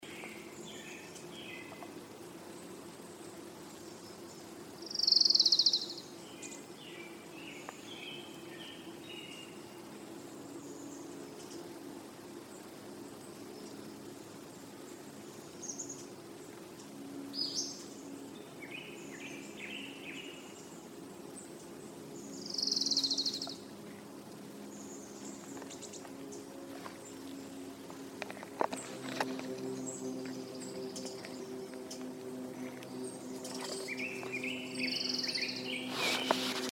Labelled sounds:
Orange-crowned Warbler (Leiothlypis celata)
- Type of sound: song
- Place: Sequim, Clallam County, Washington, United States
- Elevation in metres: 30
- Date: 2018-06-04 13:00